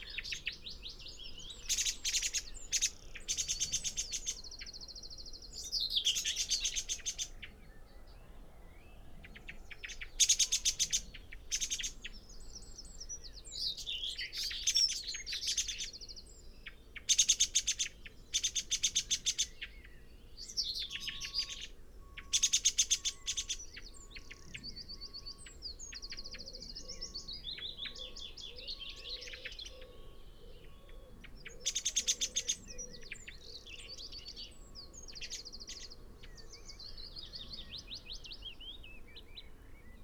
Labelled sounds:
Common Blackbird (Turdus merula)
- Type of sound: alarm call, call
- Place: Ryedale District (near West Lutton), North Yorkshire, England, United Kingdom
- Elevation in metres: 100
- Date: 2022-05-20 07:22